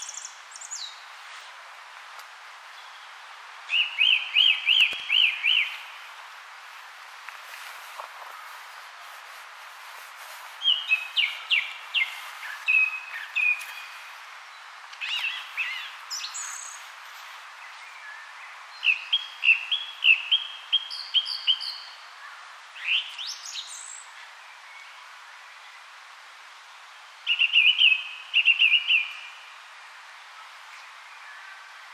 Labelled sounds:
Song Thrush (Turdus philomelos)
- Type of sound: song